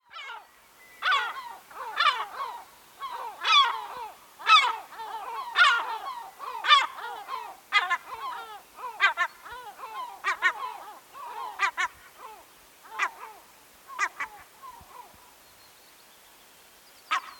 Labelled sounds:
European Herring Gull (Larus argentatus)
- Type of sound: alarm call, call
- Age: adult
- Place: Puumala, Mikkeli sub-region, Southern Savonia, Finland
- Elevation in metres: 80
- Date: 2020-06-13 10:00
- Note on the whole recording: One bird flying close around, several others on the rock far out